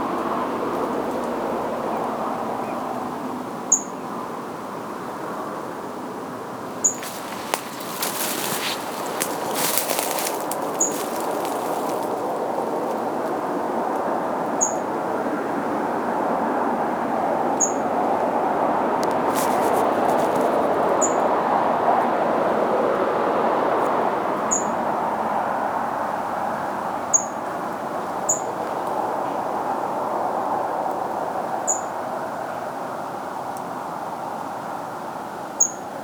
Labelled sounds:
Pacific-slope Flycatcher (Empidonax difficilis)
- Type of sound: call